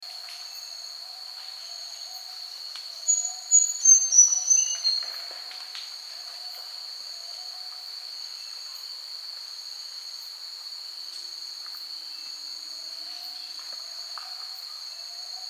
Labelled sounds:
Rufous Fantail (Rhipidura rufifrons)
- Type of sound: song
- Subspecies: torrida
- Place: Nickel Mine Road, Mt Limber, Weda Tengah, Kabupaten Halmahera Tengah, Maluku Utara, Indonesia
- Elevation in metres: 1000
- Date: 2017-08-17 09:10